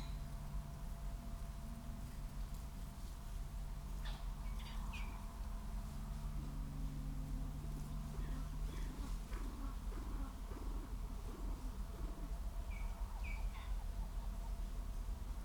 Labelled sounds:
Common Pheasant (Phasianus colchicus)